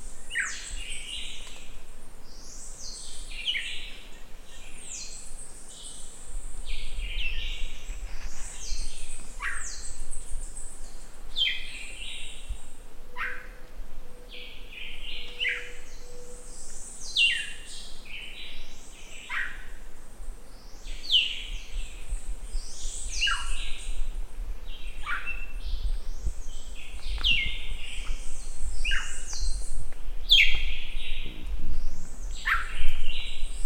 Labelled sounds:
Pearly-eyed Thrasher (Margarops fuscatus)
- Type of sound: song